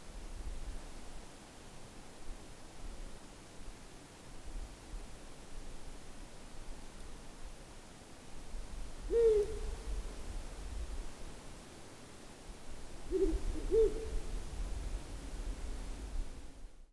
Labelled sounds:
Ural Owl (Strix uralensis)
- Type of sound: male song(compound hooting)